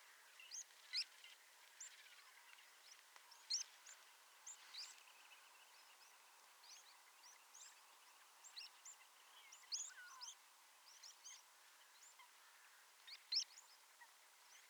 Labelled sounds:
European Rock Pipit (Anthus petrosus)
- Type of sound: flight call